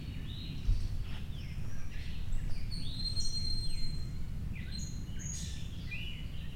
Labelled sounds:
Broad-winged Hawk (Buteo platypterus)
- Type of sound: call
- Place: Marsh Creek State Park, Chester, Pennsylvania, United States
- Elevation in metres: 120
- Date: 2013-07-07 08:30
- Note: Habitat: mature upland deciduous forest. Bird was perched about 20 feet up and flew when I approached on the trail. Landed a bit further away and called